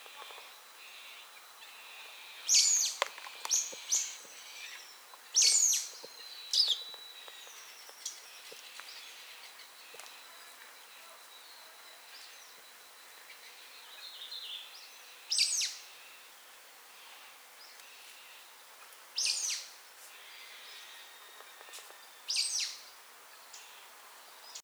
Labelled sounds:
Sulphur-bellied Flycatcher (Myiodynastes luteiventris)
- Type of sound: call